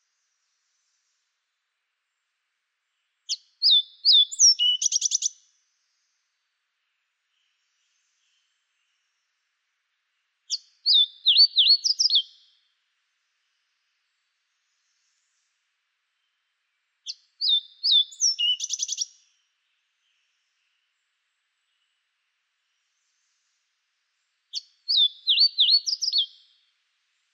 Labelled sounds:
Sooty Fox Sparrow (Passerella unalaschcensis)